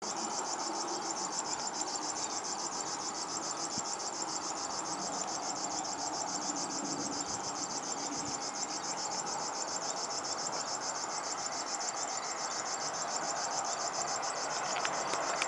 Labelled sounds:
River Warbler (Locustella fluviatilis)
- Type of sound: song
- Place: Schinznach-Dorf, Brugg, Aargau, Switzerland
- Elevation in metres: 440
- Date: 2015-05-13 19:30